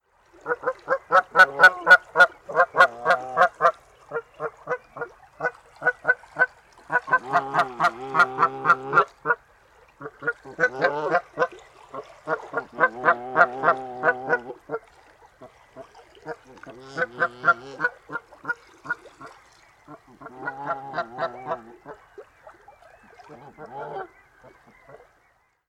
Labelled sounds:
Canada Goose (Branta canadensis)
- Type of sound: call
- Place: Lövöbådan, Västerbottens län, Sweden
- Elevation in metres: 0
- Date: 2020-04-22 05:00